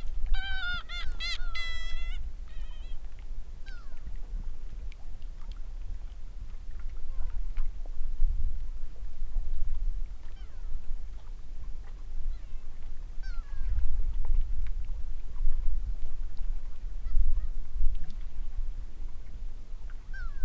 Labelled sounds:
Sooty Gull (Ichthyaetus hemprichii)